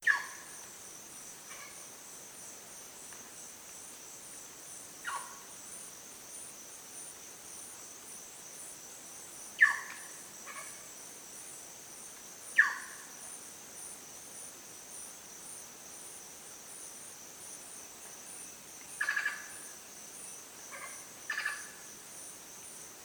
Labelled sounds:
Azure-naped Jay (Cyanocorax heilprini)
- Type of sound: call, song
- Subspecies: hafferi
- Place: Borba, Borba, Amazonas, Brazil
- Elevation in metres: 30
- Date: 2014-08-15 16:29
- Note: São dois indivíduos de Cyanocorax hafferi (Cancão-da-campina / Campina Jay). Espécie endêmica do interflúvio dos rios Madeira e Purus, descrita no ano de 2013. Cohn-Haft, Mario; Marcelo A. Santos Junior, Alexandre M. Fernandes e Camila C. Ribas (Julho de 2013). Josep del Hoyo, Andrew Elliot, Jordi Sargatal, David A. Christie, ed. Uma nova espécie de Cyanocorax jay de savanas da Amazônia central . Handbook of the Birds of the World. Novas espécies. Edicions Lynx. pp 306-310